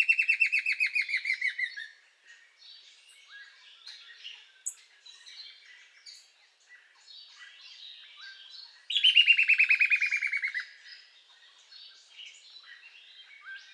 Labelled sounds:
Ivory-billed Woodcreeper (Xiphorhynchus flavigaster)
- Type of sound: song